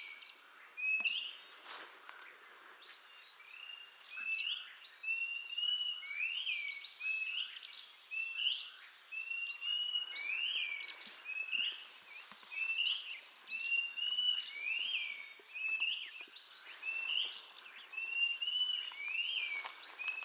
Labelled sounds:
Greater Pewee (Contopus pertinax)
- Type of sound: dawn song